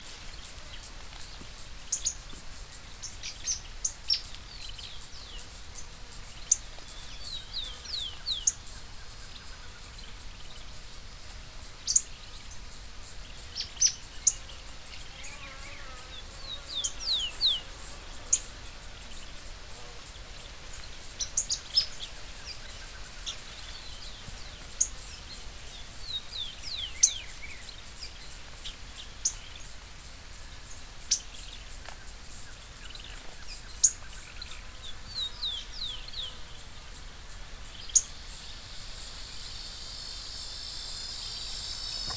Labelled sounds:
Mouse-colored Tyrannulet (Phaeomyias murina)